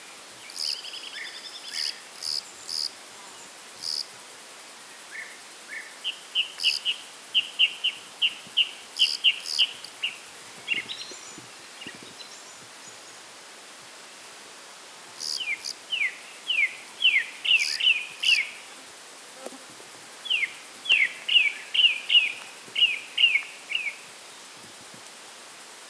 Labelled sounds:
Song Thrush (Turdus philomelos)